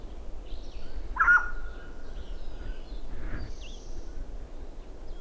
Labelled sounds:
Mountain Quail (Oreortyx pictus)
- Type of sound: call
- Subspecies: pictus
- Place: Antelope Valley, Sierra County, California, United States
- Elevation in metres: 1620
- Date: 2010-06-15 06:45
- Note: one iteration of the main advertising call